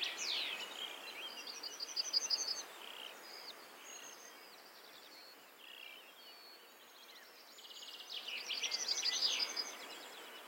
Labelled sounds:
Eurasian Skylark (Alauda arvensis)
- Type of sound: song